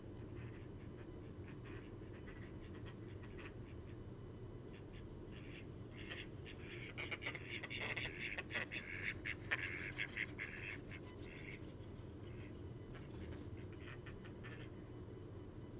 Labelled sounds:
Mallard (Anas platyrhynchos)
- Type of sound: nocturnal flight call
- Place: Gap, Hautes-Alpes, Provence-Alpes-Côte d'Azur, France
- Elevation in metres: 750
- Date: 2020-04-07 04:00